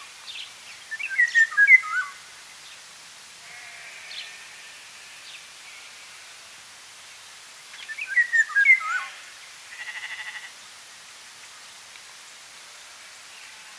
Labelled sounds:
Eurasian Golden Oriole (Oriolus oriolus)
- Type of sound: song
- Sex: male
- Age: adult
- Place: Pag, Općina Pag, Zadar County, Croatia
- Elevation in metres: 20
- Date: 2022-06-11 19:00